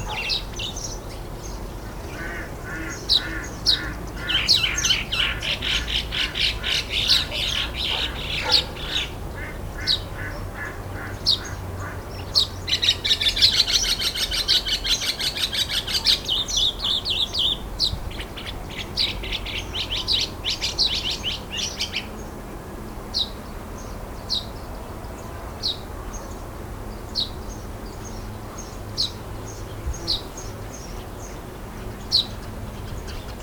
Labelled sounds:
Daurian Starling (Agropsar sturninus)